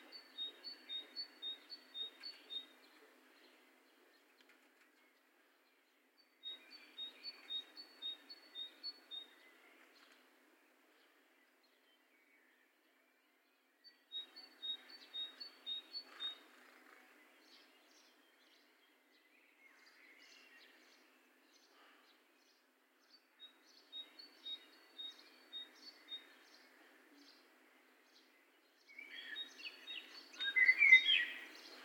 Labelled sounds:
Common Blackbird (Turdus merula)